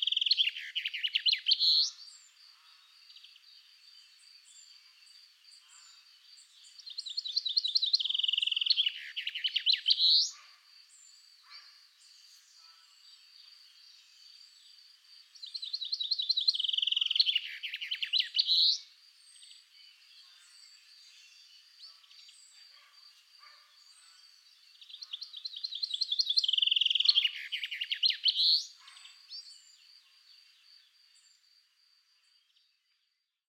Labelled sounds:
Common Chaffinch (Fringilla coelebs)
- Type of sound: song